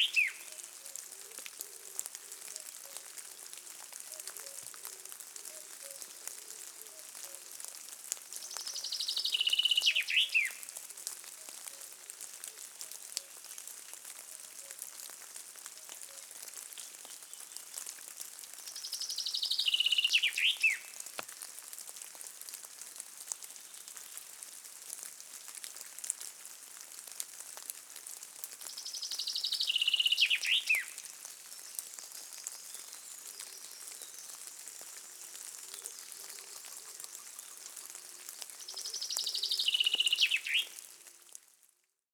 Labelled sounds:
Common Chaffinch (Fringilla coelebs)
- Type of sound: song